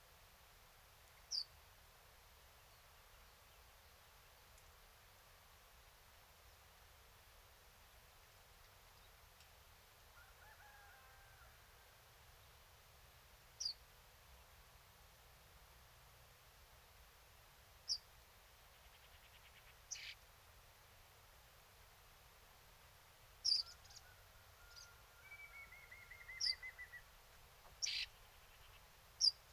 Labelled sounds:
Corn Bunting (Emberiza calandra)
- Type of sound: call